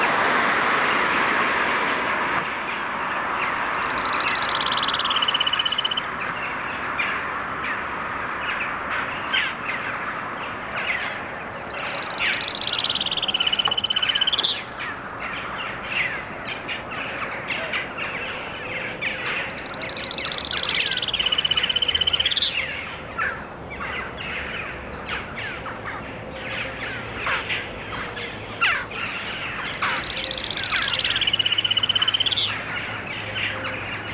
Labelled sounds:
Common Chaffinch (Fringilla coelebs)
- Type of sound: song